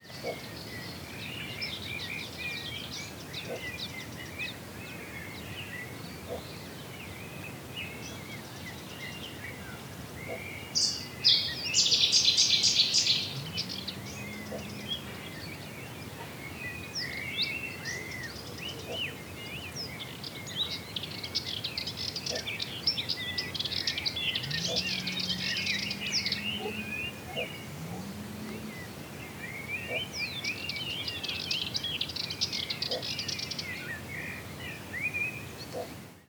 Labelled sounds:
Little Bittern (Ixobrychus minutus)
- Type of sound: song
- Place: Entroncamento da Ribeira da Assêca e Pego do Inferno, Tavira, Faro, Portugal
- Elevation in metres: 10
- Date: 2022-03-16 15:04